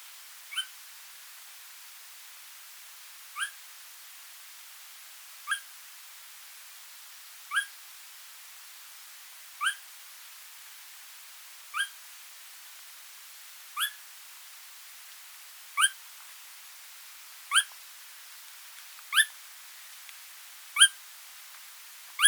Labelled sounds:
Blackish Tapaculo (Scytalopus latrans)
- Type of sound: call
- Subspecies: latrans
- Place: Reserva Yanacocha, Volcan Pichincha, Pichincha, Ecuador
- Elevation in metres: 3500
- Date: 2012-03-16 11:38
- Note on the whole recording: call of a single bird feeding in the understorey, given constantly